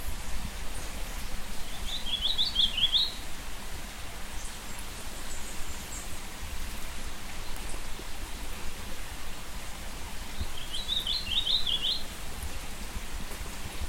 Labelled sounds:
Brown-capped Vireo (Vireo leucophrys)
- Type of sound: song
- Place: San Andrés de Cuerquía, Antioquia, Colombia
- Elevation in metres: 2600
- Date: 2016-04-19 16:00
- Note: Single male singing from canopy at forest edge of montane forest. Recording distance was 10 meters